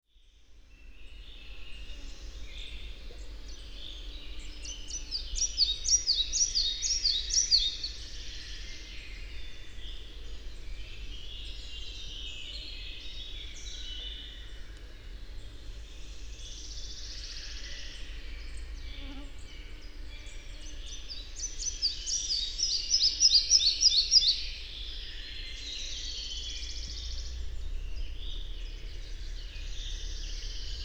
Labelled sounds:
Red-breasted Flycatcher (Ficedula parva)
- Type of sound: song
- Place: Bielaviežskaja Pušča, Hajnówka County, Podlaskie Voivodeship, Poland
- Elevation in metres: 170
- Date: 2007-06-01 10:30